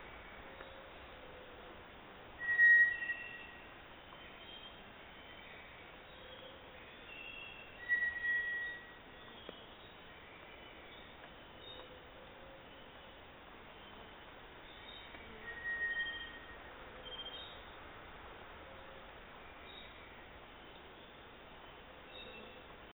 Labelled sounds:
Cinereous Tinamou (Crypturellus cinereus)
- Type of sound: song